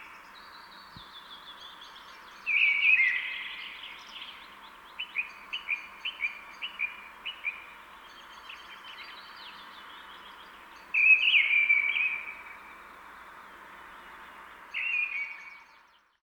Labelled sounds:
Mistle Thrush (Turdus viscivorus)
- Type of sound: song